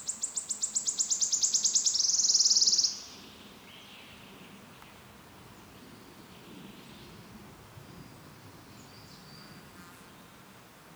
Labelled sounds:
Wood Warbler (Phylloscopus sibilatrix)
- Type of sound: song